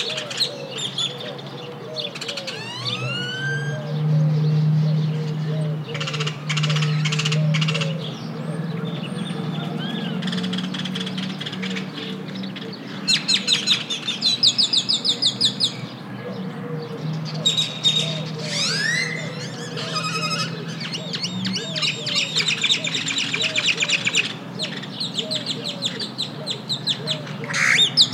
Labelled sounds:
Great-tailed Grackle (Quiscalus mexicanus)
- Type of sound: song